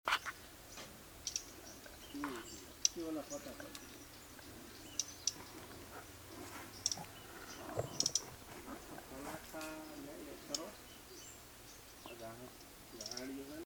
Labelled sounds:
Taiga Flycatcher (Ficedula albicilla)
- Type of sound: call
- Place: gaula river uttrakhand, India
- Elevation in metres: 2000
- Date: 2012-05-16